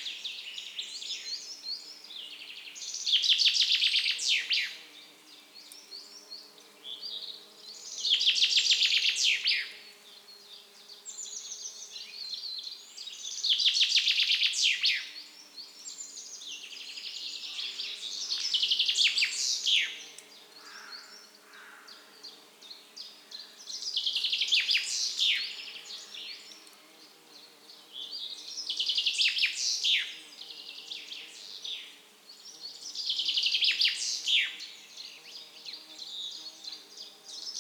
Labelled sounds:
Common Chaffinch (Fringilla coelebs)
- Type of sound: song